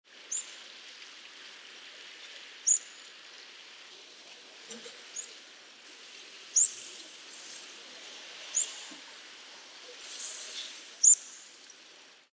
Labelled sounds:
European Rock Pipit (Anthus petrosus)
- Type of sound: call
- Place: Władysławowo (near Wladyslawowo), Puck County, Pomeranian Voivodeship, Poland
- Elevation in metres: 0
- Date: 2014-10-10 14:00